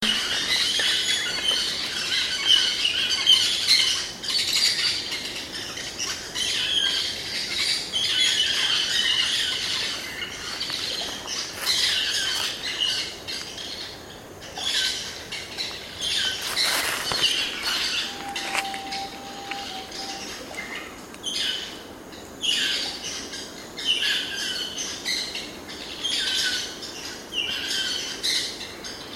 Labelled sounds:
Brown-hooded Parrot (Pyrilia haematotis)
- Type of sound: call
- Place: Omega Lodge, El Naranjo, La Ceiba, Honduras
- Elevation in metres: 220
- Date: 2017-04-02 07:00